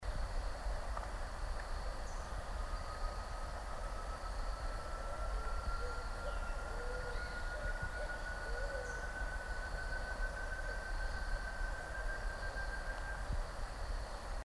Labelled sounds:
Cryptic Antthrush (Chamaeza meruloides)
- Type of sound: song
- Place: Parque Nacional Itatiaia (Hotel Simon), Rio de Janeiro, Brazil
- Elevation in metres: 1080
- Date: 2004-02-19